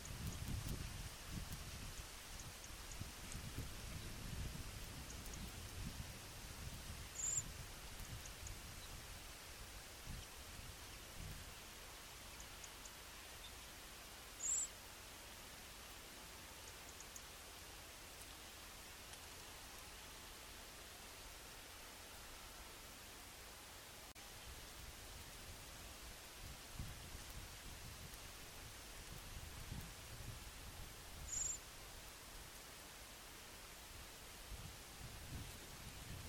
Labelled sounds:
Common Blackbird (Turdus merula)
- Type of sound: call